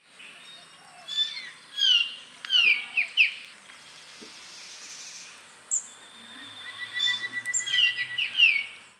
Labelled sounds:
Black-winged Cuckooshrike (Lalage melaschistos)
- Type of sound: song
- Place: Doi Pha Hom Pok National Park, Fang, Chiang Mai, Thailand
- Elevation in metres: 1700
- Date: 2016-03-03 09:30